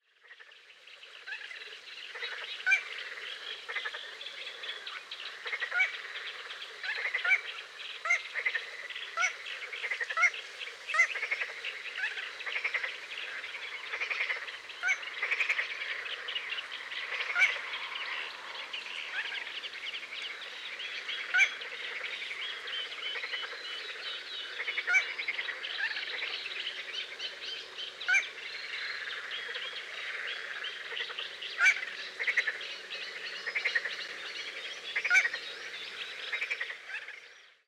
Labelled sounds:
Little Crake (Zapornia parva)
- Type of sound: song
- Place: Wetering, Wetering (near Nederland), Steenwijkerland, Overijssel, Netherlands
- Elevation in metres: 0
- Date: 2021-06-05 1:15